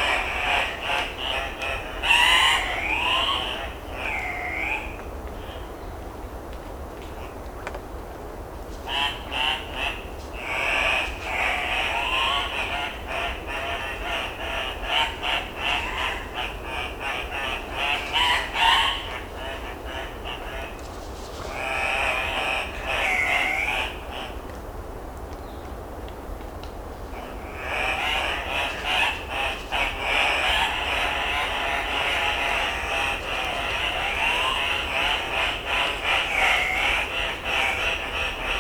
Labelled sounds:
Andean Cock-of-the-rock (Rupicola peruvianus)